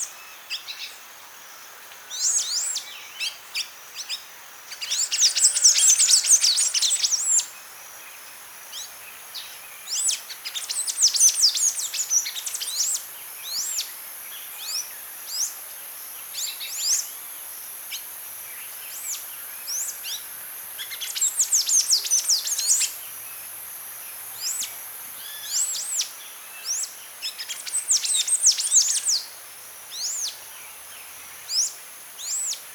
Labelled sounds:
Palm Tanager (Thraupis palmarum)